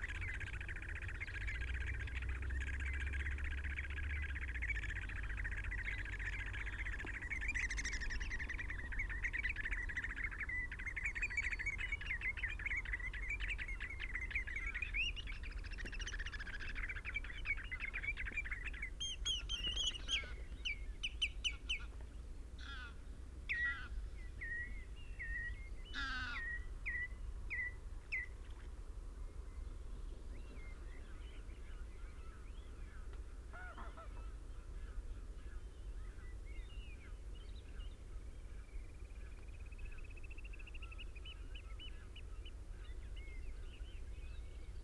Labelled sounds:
Common Redshank (Tringa totanus)
- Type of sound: call